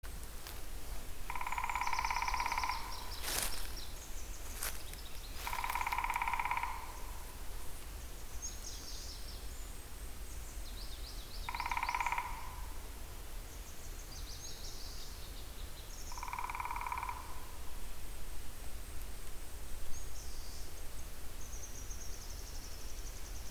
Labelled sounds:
Lesser Spotted Woodpecker (Dryobates minor)
- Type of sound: drumming
- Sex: male
- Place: Mikhaylovskiy rayon, Primorskiy kray, Russian Federation
- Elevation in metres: 260
- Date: 2015-04-28 09:30